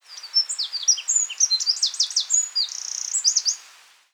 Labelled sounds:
Eurasian Wren (Troglodytes troglodytes)
- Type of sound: song
- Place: Ballan-Miré, Indre-et-Loire, Centre, France
- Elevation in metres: 90
- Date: 2014-12-28 10:00
- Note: High pass filtering